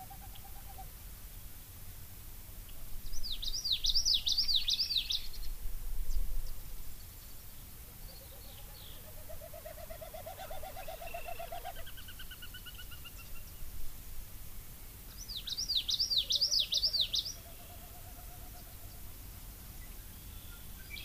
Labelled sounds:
Common Yellowthroat (Geothlypis trichas)
- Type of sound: song